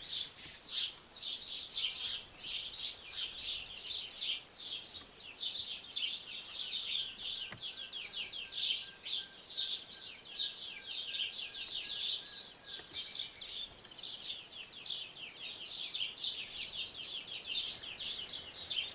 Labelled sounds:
House Sparrow (Passer domesticus)